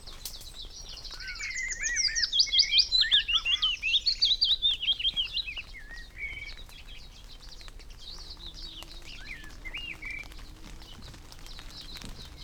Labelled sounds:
Willow Warbler (Phylloscopus trochilus)
- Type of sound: song
- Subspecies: trochilus
- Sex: male
- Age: adult
- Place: Ryedale District, (near Helperthorpe), North Yorkshire, England, United Kingdom
- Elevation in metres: 80
- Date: 2020-06-14 05:42
- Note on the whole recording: Willow warbler 1 song ... xlr SASS to Zoom H5 ... not filtered ... background noise ... taken from extended recording ... foggy morning moisture dripping from trees